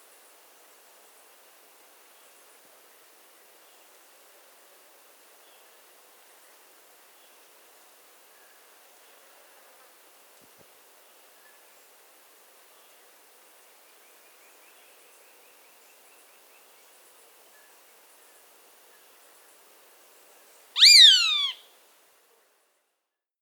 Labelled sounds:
Roadside Hawk (Rupornis magnirostris)
- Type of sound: call